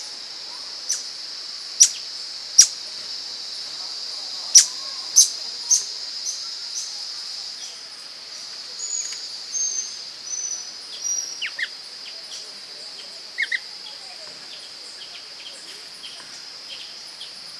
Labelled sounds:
Rufous-margined Antwren (Herpsilochmus rufimarginatus)